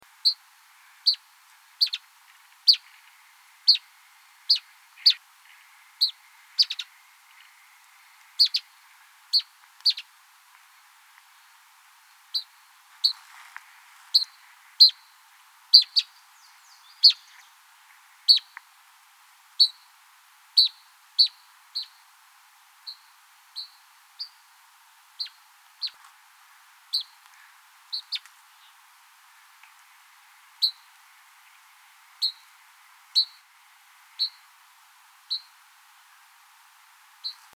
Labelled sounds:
Canyon Wren (Catherpes mexicanus)
- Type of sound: call
- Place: United States Yellowjacket Canyon, Montezuma Co., Colorado, United States
- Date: 2007-07-12 20:00